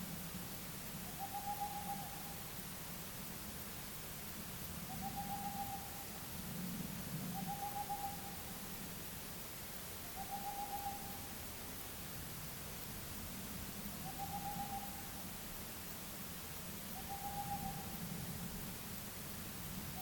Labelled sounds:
Boreal Owl (Aegolius funereus)
- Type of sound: song